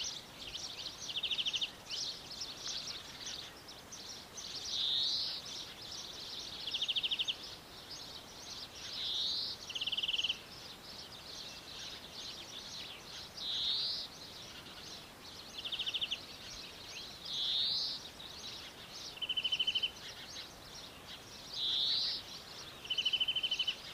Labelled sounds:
European Greenfinch (Chloris chloris)
- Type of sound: song